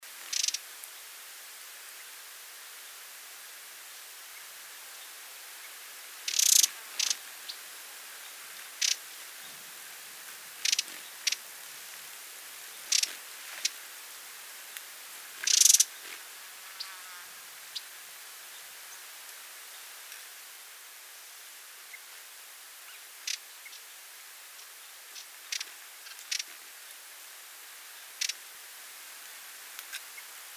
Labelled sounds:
Broad-billed Hummingbird (Cynanthus latirostris)
- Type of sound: call
- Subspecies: magicus
- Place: Lower Florida Canyon, Pima County, Arizona, United States
- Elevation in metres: 1400
- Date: 2018-04-05 07:30